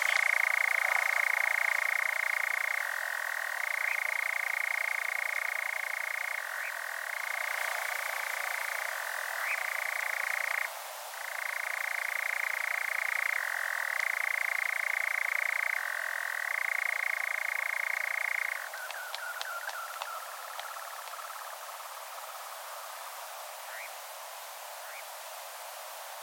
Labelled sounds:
European Nightjar (Caprimulgus europaeus)
- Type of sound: flight call, song
- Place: Leusden, Leusden, Utrecht, Netherlands
- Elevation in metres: 40
- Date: 2019-06-02 22:12